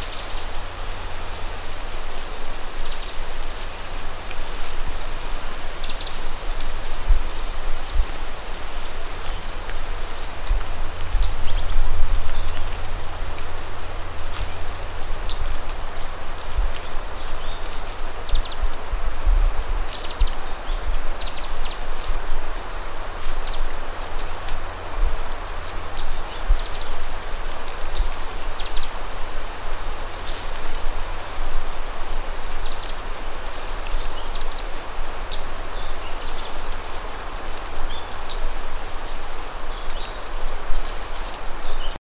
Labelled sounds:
Chestnut-backed Chickadee (Poecile rufescens)
- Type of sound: call